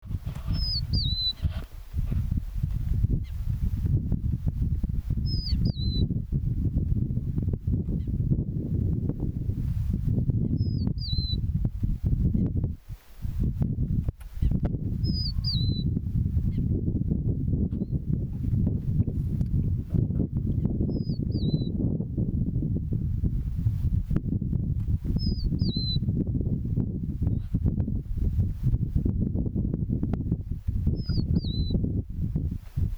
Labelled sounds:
Rufous-naped Lark (Mirafra africana)
- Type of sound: song
- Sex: female, male
- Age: adult
- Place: Praalhoek gravel rd, Jagersfontein rd, Bloemfontein, Free State, South Africa
- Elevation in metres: 1300
- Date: 2019-12-20 10:30